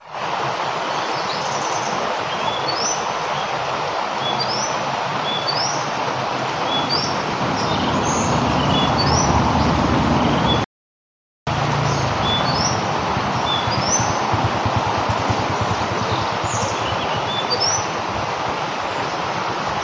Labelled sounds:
Large-billed Leaf Warbler (Phylloscopus magnirostris)
- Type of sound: call
- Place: Alagarmalai R.F., Madurai, Tamil Nadu, India
- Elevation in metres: 360
- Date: 2021-11-14 16:00